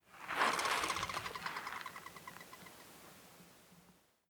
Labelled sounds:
Golden-spotted Ground Dove (Metriopelia aymara)
- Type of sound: beating wings
- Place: Sajama, Departamento Autónomo de Oruro, Bolivia
- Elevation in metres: 4300
- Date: 2015-09-04 15:30